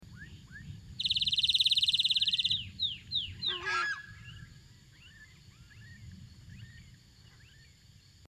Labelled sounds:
Unicolored Blackbird (Agelasticus cyanopus)
- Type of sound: call
- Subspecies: cyanopus
- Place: Barba Azul Nature Reserve, Beni, Bolivia
- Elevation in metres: 150
- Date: 2021-11-16 15:42